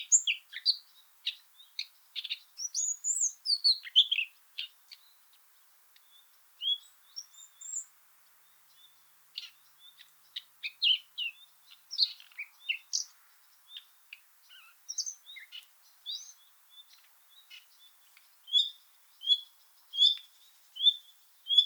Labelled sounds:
Common Nightingale (Luscinia megarhynchos)
- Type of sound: song